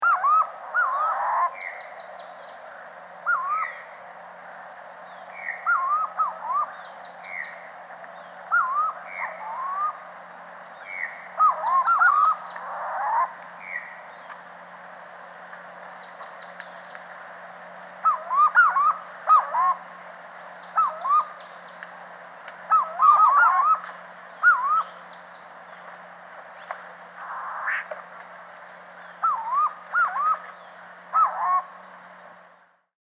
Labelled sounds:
Purple-throated Fruitcrow (Querula purpurata)
- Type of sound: call
- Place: Colakreek, Para, Suriname
- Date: 2014-03-22 11:00